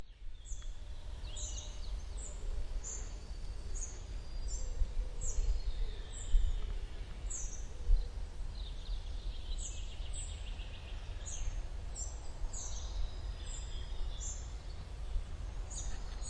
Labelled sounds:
Spotted Flycatcher (Muscicapa striata)
- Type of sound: call
- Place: Gmina Twardogóra (near Bukowinka), Oleśnica County, Lower Silesian Voivodeship, Poland
- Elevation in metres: 180
- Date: 2013-05-15 10:31